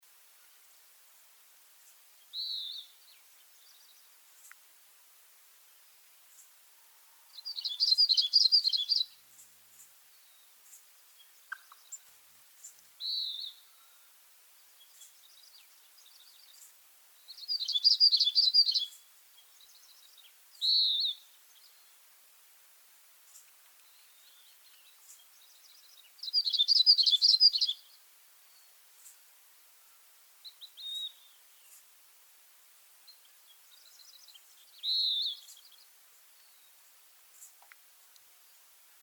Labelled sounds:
Western Wood Pewee (Contopus sordidulus)
- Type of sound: call
- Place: La Corona Arriba, Sierra San Pedro Martir, Baja California, Mexico
- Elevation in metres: 2400
- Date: 2006-05-09
- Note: 4x of regular call, one soft peer by pewee